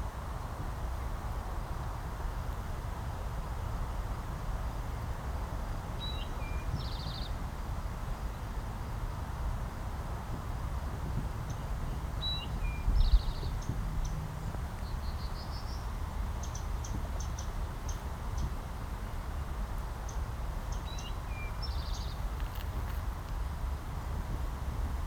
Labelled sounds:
Eastern Towhee (Pipilo erythrophthalmus)